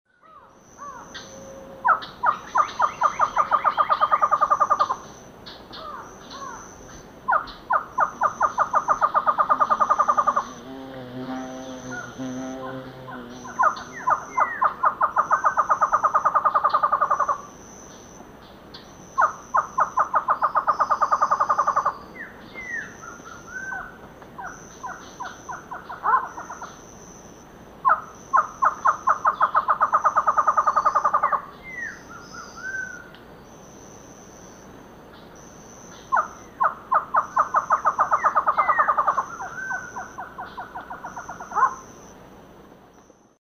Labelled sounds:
Castelnau's Antshrike (Thamnophilus cryptoleucus)
- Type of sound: call, duet, song
- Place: Orellana: river island at Añangu, Ecuador
- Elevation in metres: 220